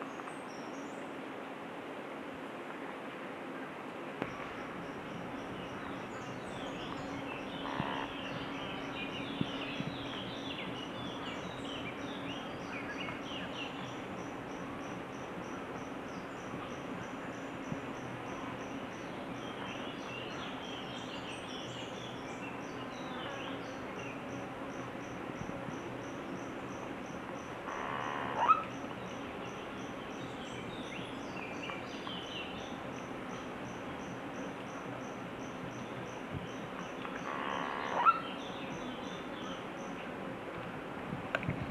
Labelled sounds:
Pemba Green Pigeon (Treron pembaensis)
- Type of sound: song